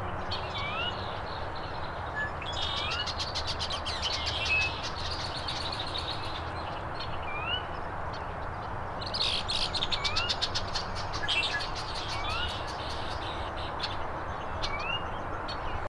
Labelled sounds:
Sora (Porzana carolina)
- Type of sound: Recorded on a Marantz PMD661 recorder using a Sennheiser ME66 microphone. playback-used:no